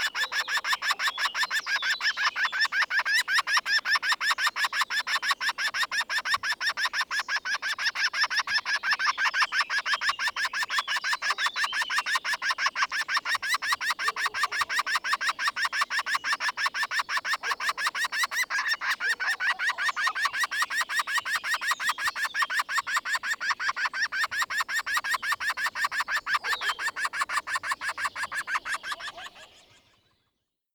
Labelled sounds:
Middle Spotted Woodpecker (Dendrocoptes medius)
- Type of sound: begging call